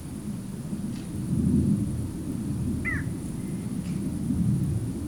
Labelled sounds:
Little Bittern (Ixobrychus minutus)
- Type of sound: nocturnal flight call
- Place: Lasseubetat, Pyrénées-Atlantiques, Nouvelle-Aquitaine, France
- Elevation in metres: 300
- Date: 2023-07-13 00:45